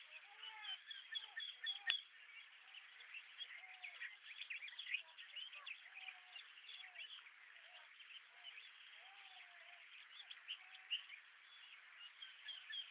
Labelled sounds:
Eurasian Wryneck (Jynx torquilla)
- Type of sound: alarm call
- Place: Verkių seniūnija (near Vilnius), Vilniaus miesto savivaldybė, Vilnius County, Lithuania
- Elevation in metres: 110
- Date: 2012-05-20 17:30
- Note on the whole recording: Alarms call? individual vocalising near riparian hedgerow near the floor. Suena como un grunyido repetitivo, me recuerda a la voz del Halcon Carcajeador, pero obvio que no debe ser nada ni similar. The recording was slightly modified, filtered with a high pass (about 2000 hz), recording taking with a mobile phone (Sony-E. K800i), therefore a range of frequencies lost and quality not very high. 20/Sep/2013 identified by Piotr Szczypinski as Eurasian Wryneck - Jynx torquilla; also Jarek Matusiak suggested may be probably a female